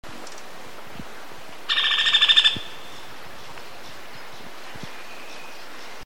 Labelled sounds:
Crimson-mantled Woodpecker (Colaptes rivolii)
- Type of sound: call
- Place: Bosque Huaylaspampa, Cordillera Carpish, Huanuco, Peru
- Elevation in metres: 3000